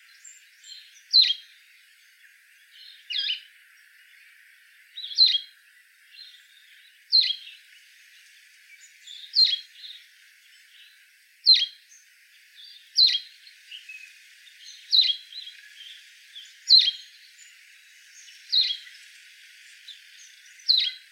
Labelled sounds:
Cape Sparrow (Passer melanurus)
- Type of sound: call
- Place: Klerksdorp, Southern DC, North West, South Africa
- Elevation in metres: 1300
- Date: 2018-10-14 13:30